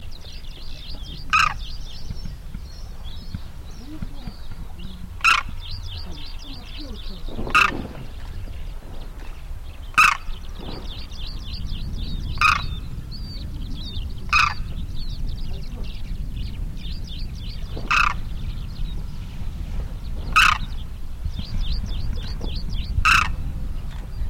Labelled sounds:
Demoiselle Crane (Grus virgo)
- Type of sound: call, flight call
- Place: Bayankhongor, Mongolia
- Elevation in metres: 1200
- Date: 2016-06-02 17:00